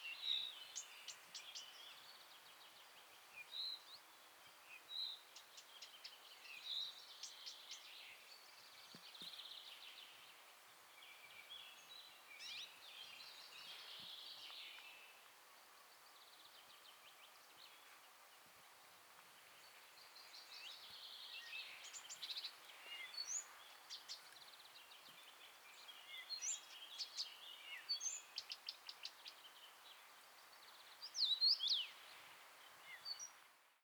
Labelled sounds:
Blyth's Reed Warbler (Acrocephalus dumetorum)
- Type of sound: song